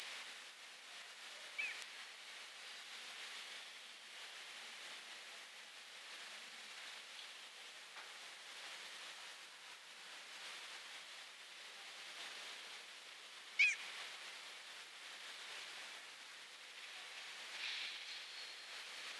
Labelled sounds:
Little Bittern (Ixobrychus minutus)
- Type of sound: nocturnal flight call
- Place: Plaça Vila VNG - Catalunya, Spain
- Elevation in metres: 20
- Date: 2022-08-09 00:10